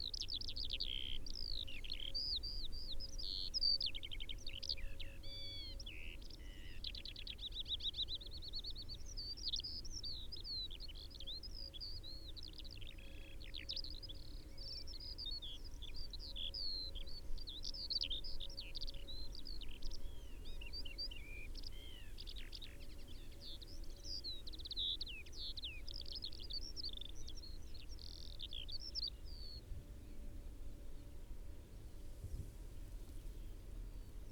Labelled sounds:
Eurasian Skylark (Alauda arvensis)
- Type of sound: song